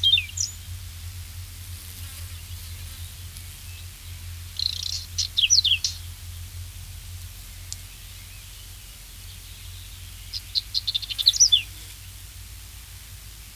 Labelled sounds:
Whinchat (Saxicola rubetra)
- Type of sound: song